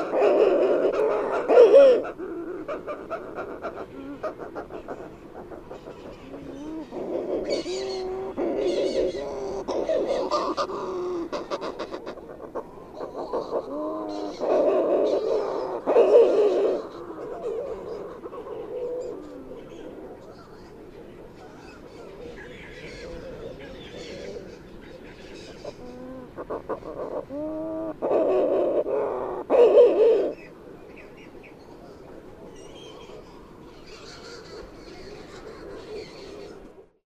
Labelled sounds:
Short-tailed Shearwater (Ardenna tenuirostris)
- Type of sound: call